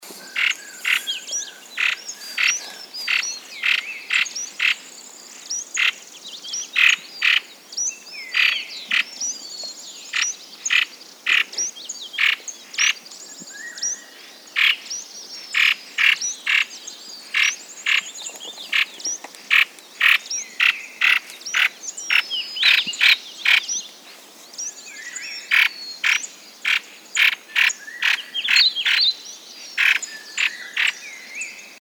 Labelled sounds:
Brown Parrotbill (Cholornis unicolor)
- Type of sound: call
- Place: Wawu Shan (summit), Sichuan, China
- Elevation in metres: 2700
- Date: 2006-05-04 07:30